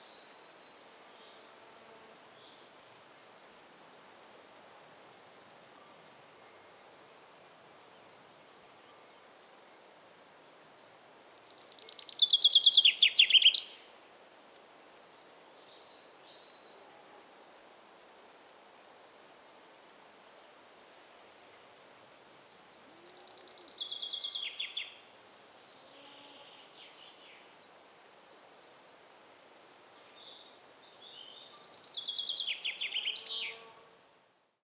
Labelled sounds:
Common Chaffinch (Fringilla coelebs)
- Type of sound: song